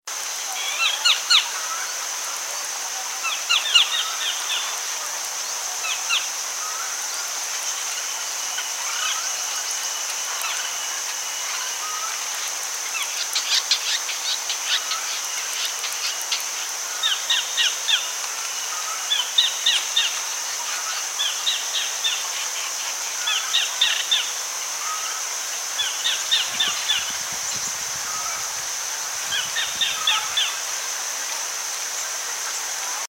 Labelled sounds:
Collared Kingfisher (Todiramphus chloris)
- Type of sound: song
- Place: Puerto Princesa, Palawan, Philippines
- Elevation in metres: 2
- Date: 2010-04-22